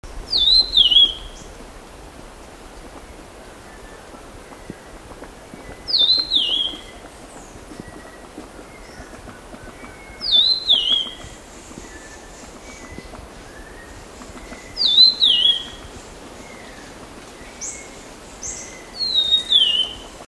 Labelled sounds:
Tepui Vireo (Vireo sclateri)
- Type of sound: song
- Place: Tafelberg, Suriname
- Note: two 'double' notes 'chewee-chewee'